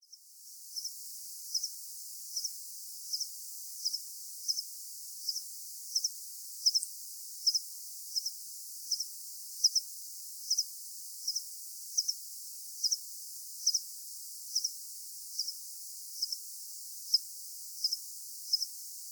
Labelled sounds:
Meadow Pipit (Anthus pratensis)
- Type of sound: alarm call
- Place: Helmsand, Elpersbuettel, Dithmarschen, Germany
- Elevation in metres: 1
- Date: 2012-08-04
- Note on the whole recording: Bird was disturbed while feeding its chicks